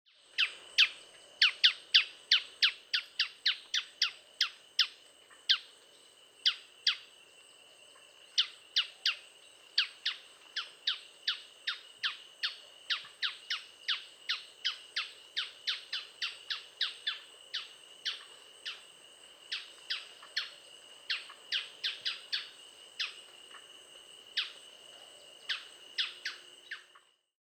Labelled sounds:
Coraya Wren (Pheugopedius coraya)
- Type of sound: call
- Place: Colakreek, Para, Suriname
- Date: 2014-03-21 16:30